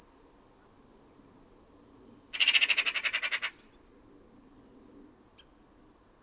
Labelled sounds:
Eurasian Magpie (Pica pica)
- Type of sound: call
- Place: Copper Lane, Meath, County Meath, Ireland
- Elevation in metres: 90
- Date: 2024-01-19 08:00